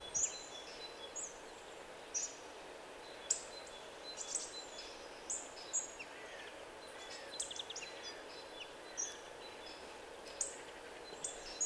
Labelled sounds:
Hawfinch (Coccothraustes coccothraustes)
- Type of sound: call
- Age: adult
- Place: Arrondissement Halle-Vilvoorde (near Linkebeek), Brabant Flamand, Région Flamande, Belgium
- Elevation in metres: 60
- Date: 2022-01-22 12:00
- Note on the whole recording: In the canopy with a mixed group of Greenfinch and Chaffinch. High pass filter (1000Hz, 6dB)